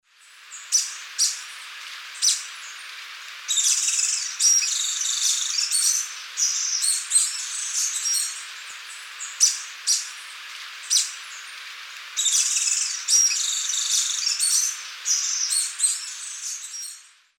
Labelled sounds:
Rufous-breasted Flycatcher (Leptopogon rufipectus)
- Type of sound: call
- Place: Napo: upper Cordillera de los Huacamayos, Ecuador
- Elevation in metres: 2150
- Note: Moore et al. 2013: Bird Sounds of Ecuador DVD Pair. Looped once